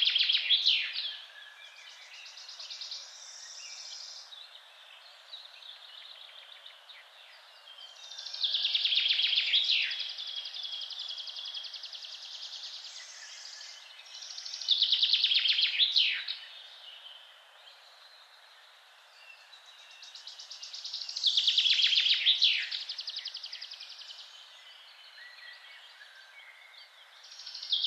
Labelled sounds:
Common Chaffinch (Fringilla coelebs)
- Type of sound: song